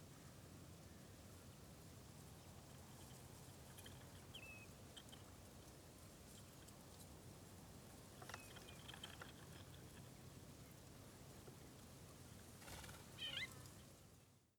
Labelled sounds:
Crested Lark (Galerida cristata)